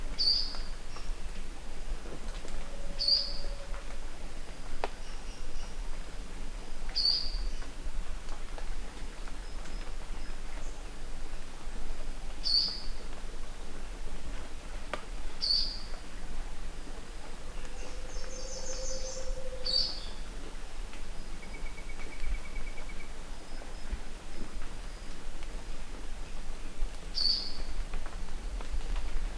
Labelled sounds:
Plain-brown Woodcreeper (Dendrocincla fuliginosa)
- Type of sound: call
- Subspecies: ridgwayi
- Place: Distrito Metropolitano de Quito, Pichincha, Parroquia Nanegalito, Nueva Granada, Hacienda Los Yumbos, Ecuador
- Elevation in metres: 1600
- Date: 2023-11-12 07:12